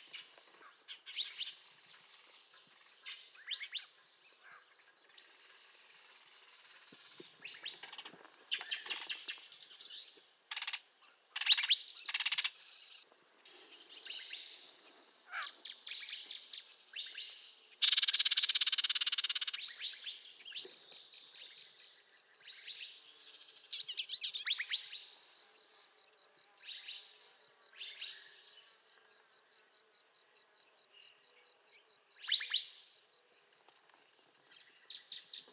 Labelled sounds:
Curve-billed Thrasher (Toxostoma curvirostre)
- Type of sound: call